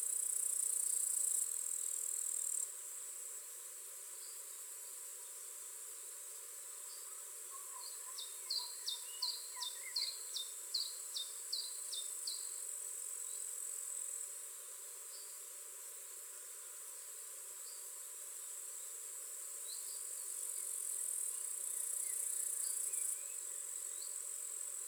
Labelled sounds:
Common Chiffchaff (Phylloscopus collybita)